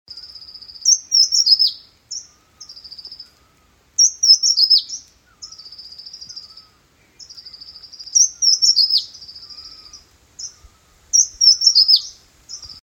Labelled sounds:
Chestnut-headed Tesia (Cettia castaneocoronata)
- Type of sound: duet
- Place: Sengor, Mongar, Bhutan
- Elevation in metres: 3200
- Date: 2021-05-12 07:00